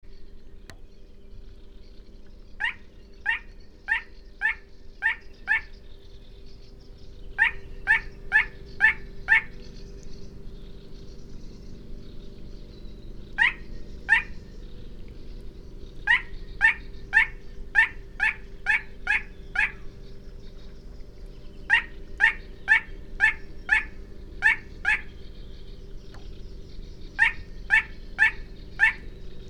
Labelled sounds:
Little Crake (Zapornia parva)
- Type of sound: song
- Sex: male
- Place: Sigtuna Municipality, Stockholms län, Sweden
- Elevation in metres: 0
- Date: 2021-07-02 23:30